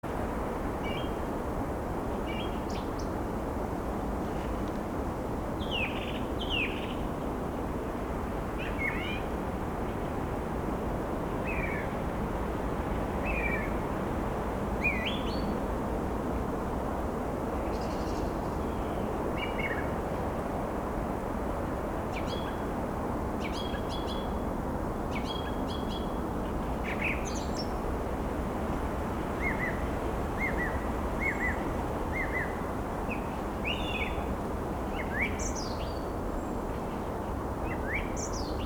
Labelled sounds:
Song Thrush (Turdus philomelos)
- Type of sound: song
- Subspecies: philomelos
- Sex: male
- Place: Cheboksary, gorod Cheboksary, Республика Чувашская - Чувашия, Russian Federation
- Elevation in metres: 190
- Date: 2015-04-16 11:30